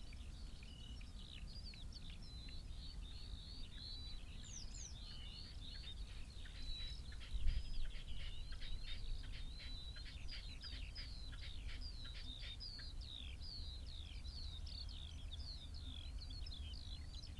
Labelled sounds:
Red-legged Partridge (Alectoris rufa)
- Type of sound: call